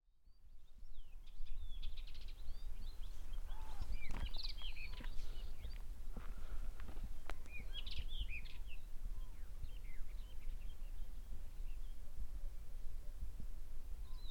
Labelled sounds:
Little Rock Thrush (Monticola rufocinereus)
- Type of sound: song
- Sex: male
- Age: adult
- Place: Raidah Sanctuary, Abha, Aseer Province, Saudi Arabia
- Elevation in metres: 2500
- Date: 2022-03-28 06:30
- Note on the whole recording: Male singing at dawn from exposed, bare branches of juniper trees. Same male as featured in XC714969